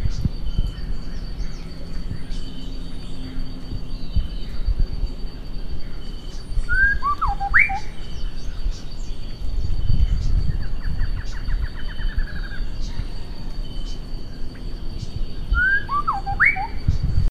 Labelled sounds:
Whiskered Wren (Pheugopedius mystacalis)
- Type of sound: song